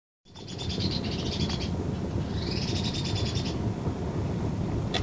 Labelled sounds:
Paramo Ground Tyrant (Muscisaxicola alpinus)
- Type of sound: call
- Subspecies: columbianus
- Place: Laguna La Cubierta (origen Quebrada San Pacho), PN Los Nevados, Risaralda, Colombia
- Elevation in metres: 3750
- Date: 1998-11-30 15:24
- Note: Two birds in aggression from the top of a pole